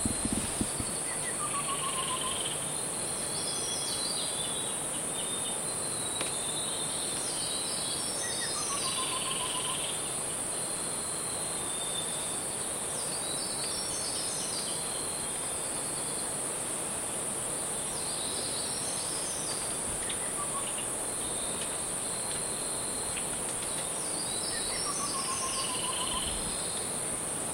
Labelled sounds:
Crescent-chested Babbler (Cyanoderma melanothorax)
- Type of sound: call, song
- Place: Gede Pangrango National Park, West Java Province, Java, Indonesia
- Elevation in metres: 1700
- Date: 2015-03-01 06:30